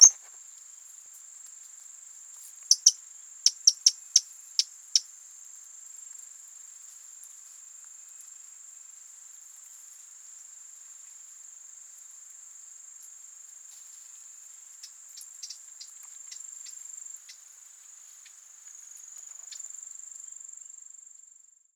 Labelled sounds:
Baikal Bush Warbler (Locustella davidi)
- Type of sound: call
- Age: adult
- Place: Nam Kham Nature Reserve, Chiang Saen District, Chiang Rai, Thailand
- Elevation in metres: 360
- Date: 2021-12-26 15:30